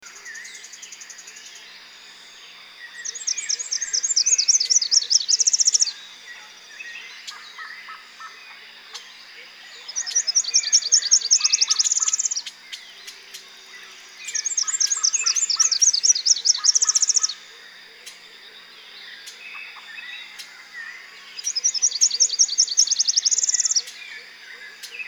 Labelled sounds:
Tropical Parula (Setophaga pitiayumi)
- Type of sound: song
- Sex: male
- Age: adult
- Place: Campamento Extremo Internacional, Santa Cruz de Yojoa, Departamento de Cortés, Honduras
- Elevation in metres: 750
- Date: 2019-07-05 05:16